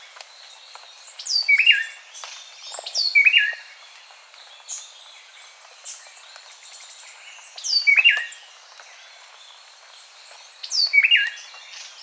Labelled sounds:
Grey-breasted Wood Wren (Henicorhina leucophrys)
- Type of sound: song
- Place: Septimo Paraiso, Mindo, Pichincha, Ecuador
- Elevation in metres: 1400
- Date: 2017-09-23 06:30